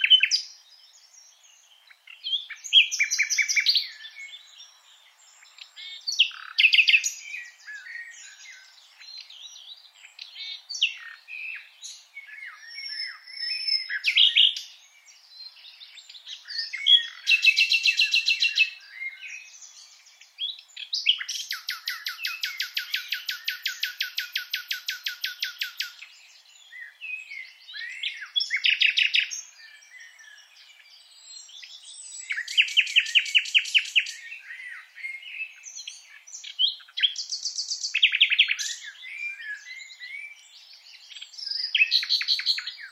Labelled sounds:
Common Nightingale (Luscinia megarhynchos)
- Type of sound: song